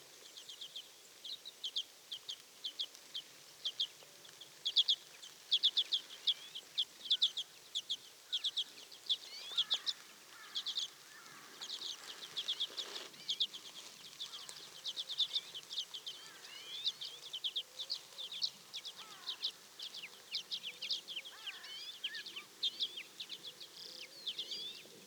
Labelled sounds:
Lesser Redpoll (Acanthis cabaret)
- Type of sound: flight call
- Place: Saint-Léger-en-Yvelines, Yvelines, Île-de-France, France
- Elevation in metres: 130
- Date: 2021-01-10 08:00